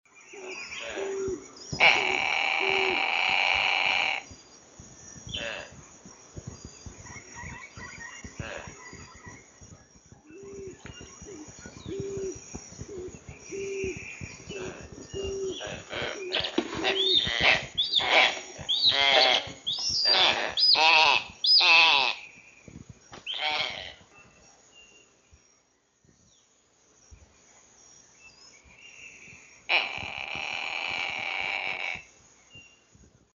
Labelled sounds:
Black-collared Hawk (Busarellus nigricollis)
- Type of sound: call
- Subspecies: nigricollis
- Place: Roraima: Viruá NP, Brazil
- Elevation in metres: 60
- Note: Moore et al. 2013: Bird Sounds of Ecuador DVD. 2 birds. Intervals halved